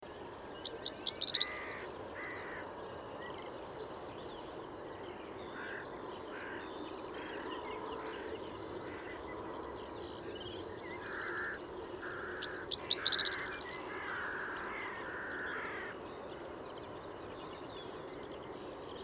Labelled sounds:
Corn Bunting (Emberiza calandra)
- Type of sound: song
- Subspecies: calandra
- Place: Prunay-sur-Essonne, Essonne, Île-de-France, France
- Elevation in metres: 110
- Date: 2016-03-11 08:30